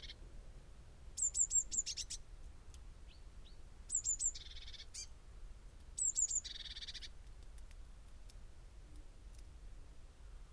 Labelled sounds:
Eurasian Blue Tit (Cyanistes caeruleus)
- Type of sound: call